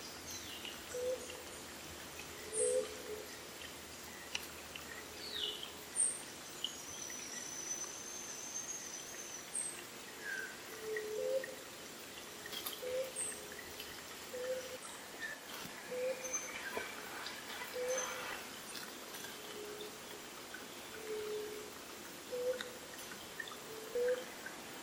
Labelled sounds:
Blue Ground Dove (Claravis pretiosa)
- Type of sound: song
- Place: Taquaral de Goiás, Taquaral de Goiás, Goiás, Brazil
- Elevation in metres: 750
- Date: 2022-07-24 8:43